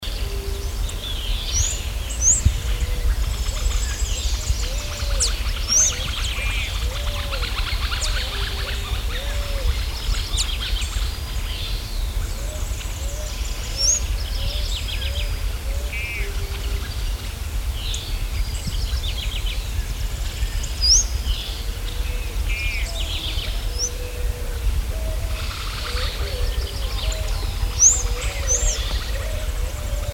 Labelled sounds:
Sayaca Tanager (Thraupis sayaca)
- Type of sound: call
- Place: Santiago del Estero: Destacamento El Guayacán, PN Copo, Argentina
- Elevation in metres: 180
- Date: 2021-11-15 07:06